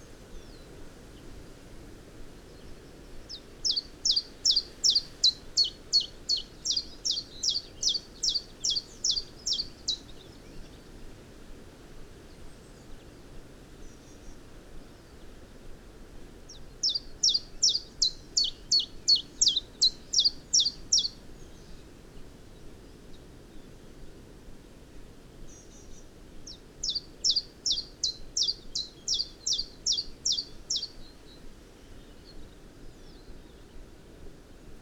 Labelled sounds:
Common Chiffchaff (Phylloscopus collybita)
- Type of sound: song